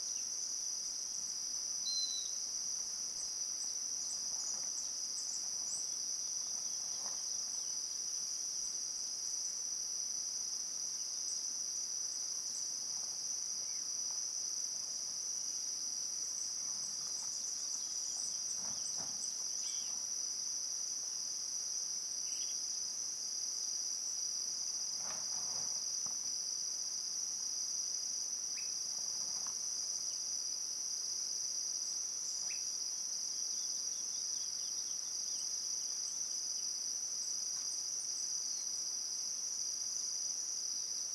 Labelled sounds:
Rufous Casiornis (Casiornis rufus)